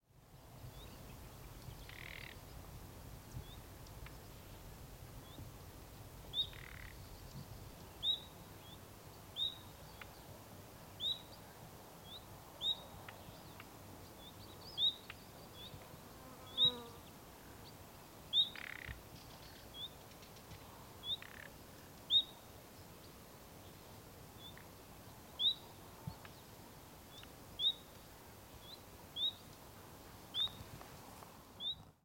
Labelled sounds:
Common Nightingale (Luscinia megarhynchos)
- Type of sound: alarm call
- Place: Cabranosa, Sagres, Vila do Bispo, Faro, Portugal
- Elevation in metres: 60
- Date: 2021-09-14 10:30